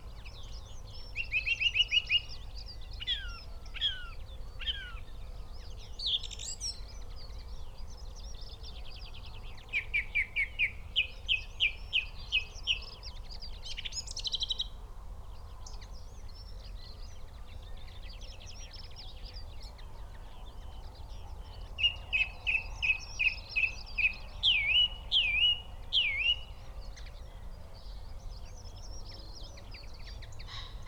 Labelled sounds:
Song Thrush (Turdus philomelos)
- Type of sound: song